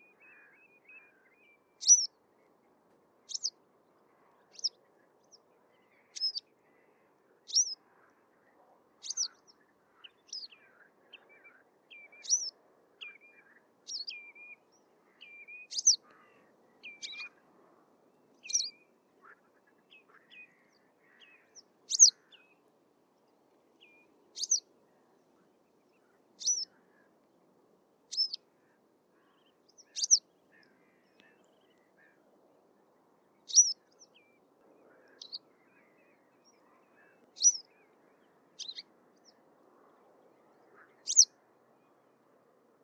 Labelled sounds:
Western Yellow Wagtail (Motacilla flava)
- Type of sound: song